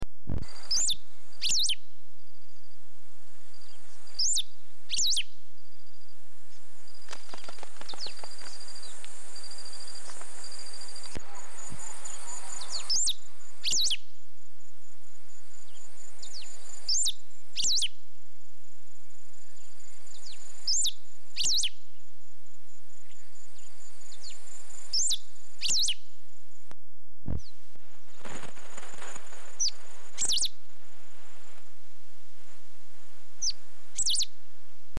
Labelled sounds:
Serra Finch (Embernagra longicauda)
- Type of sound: song
- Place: Parque Natural do Caraça, MG, Brazil
- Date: 2007-01-21 15:30